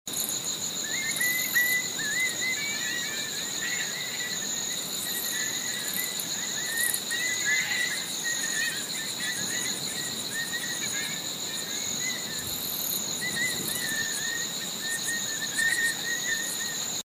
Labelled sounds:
Far Eastern Curlew (Numenius madagascariensis)
- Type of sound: flight call
- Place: Broome Bird Observatory, Western Australia, Australia
- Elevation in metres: 20
- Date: 2015-03-11 18:45
- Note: Migrating flock of 32 individuals after dusk. Crickets calling in background